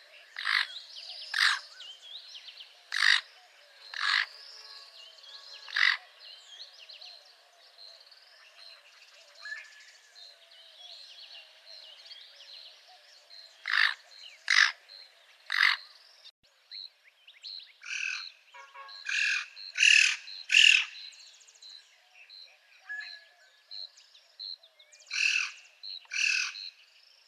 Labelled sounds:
Black-throated Magpie-Jay (Calocitta colliei)
- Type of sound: call